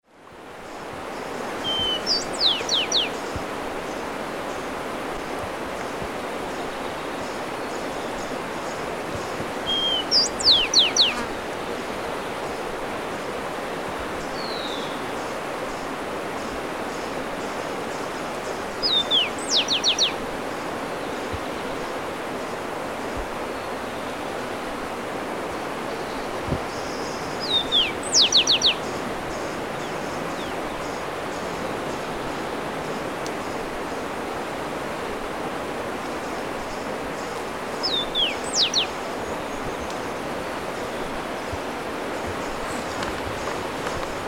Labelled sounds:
Rufous-collared Sparrow (Zonotrichia capensis)
- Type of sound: song (varied)
- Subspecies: costaricensis
- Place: Chimborazo: Riobamba, Ecuador
- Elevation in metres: 2700